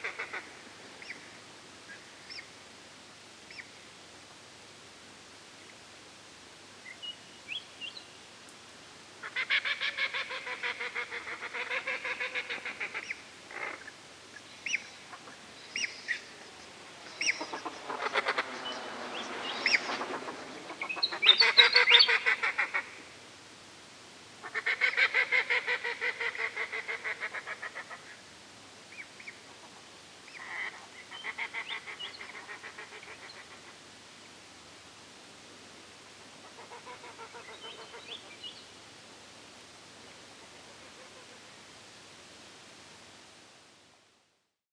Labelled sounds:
Grey Teal (Anas gracilis)
- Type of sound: call